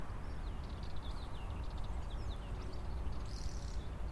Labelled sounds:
Sardinian Warbler (Curruca melanocephala)
- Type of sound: song
- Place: Tarragonès (near Vilaseca), Tarragona, Cataluña, Spain
- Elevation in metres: 20
- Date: 2020-06-15 10:30